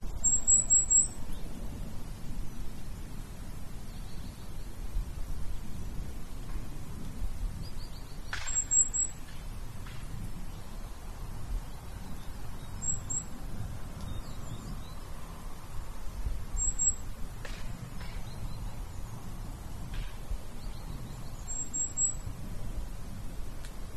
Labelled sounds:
Goldcrest (Regulus regulus)
- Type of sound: call
- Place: Cérilly, Allier, Auvergne-Rhône-Alpes, France
- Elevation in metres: 300
- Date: 2016-12-21 10:00